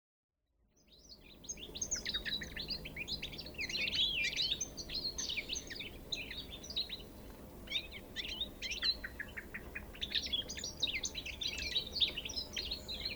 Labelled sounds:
European Goldfinch (Carduelis carduelis)
- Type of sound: song, song typical at the autumn
- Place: Rotlia Stange, County of Hedmark, Norway
- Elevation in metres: 150
- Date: 2013-10-13 14:30